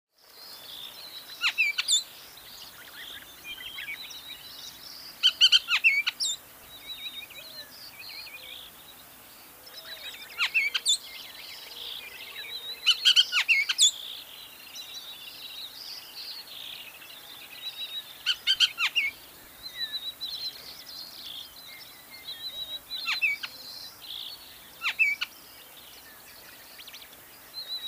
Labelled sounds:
Bullock's Oriole (Icterus bullockii)
- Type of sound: call, song
- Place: Proctor Valley Rd, San Diego County, California, United States
- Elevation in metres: 170
- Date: 2020-03-29 07:49